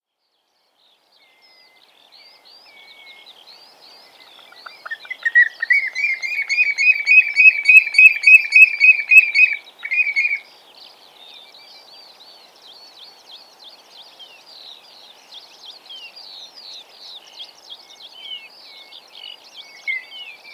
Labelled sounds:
Common Redshank (Tringa totanus)
- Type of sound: song
- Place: Põgari-Sassi, Haapsalu City, Lääne maakond, Estonia
- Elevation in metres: 0
- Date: 2021-05-16 06:30